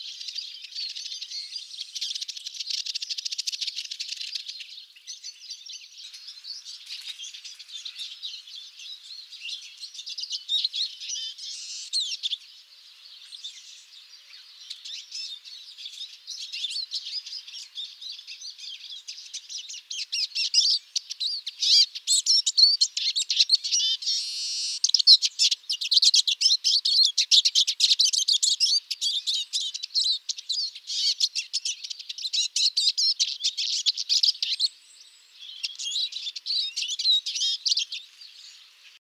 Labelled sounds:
Eurasian Siskin (Spinus spinus)
- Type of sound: song